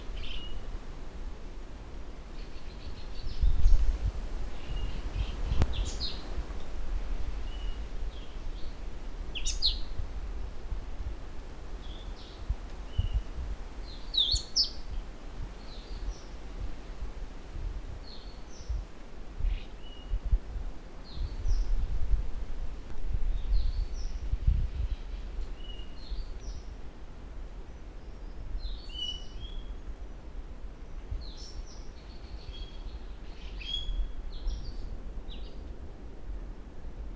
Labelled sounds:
Micronesian Myzomela (Myzomela rubratra)
- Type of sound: call, song
- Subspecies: saffordi
- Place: Rota Island, United States
- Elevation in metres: 190
- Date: 2017-12-20 07:00